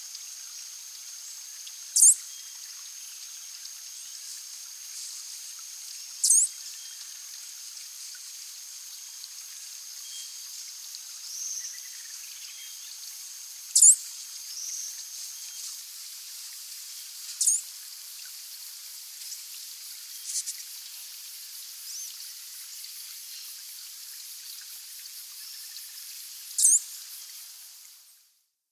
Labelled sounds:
Swallow Tanager (Tersina viridis)